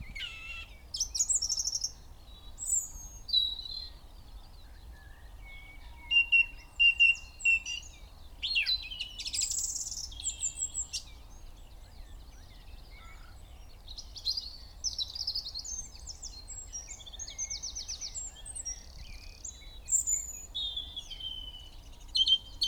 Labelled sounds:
Song Thrush (Turdus philomelos)
- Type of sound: song